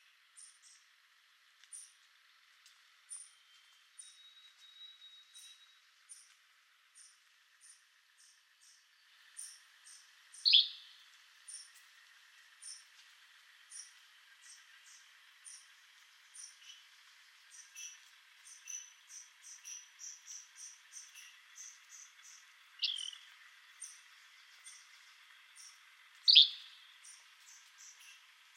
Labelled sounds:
Yellow-bellied Flycatcher (Empidonax flaviventris)
- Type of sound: song